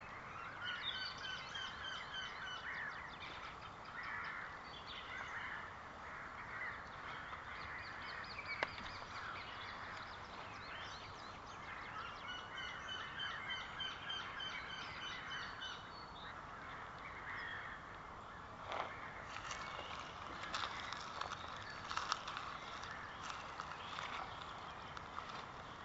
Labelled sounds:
Eurasian Wryneck (Jynx torquilla)
- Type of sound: song
- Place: Russian Federation Cheboksary, gorod Cheboksary, Chuvashia, Russian Federation
- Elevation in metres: 130
- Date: 2013-04-20 11:00